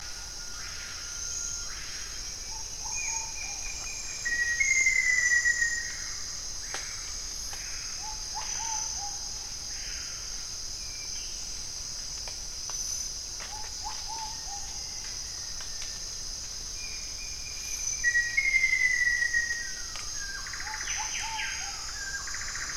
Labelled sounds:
Black-faced Antthrush (Formicarius analis)
- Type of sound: song
- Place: Carajás, Aguas Claras area, Pará, Brazil
- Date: 2005-01-11 08:45
- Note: ID certainty 100%. (Archiv. tape 351 side B track 46 seq. B)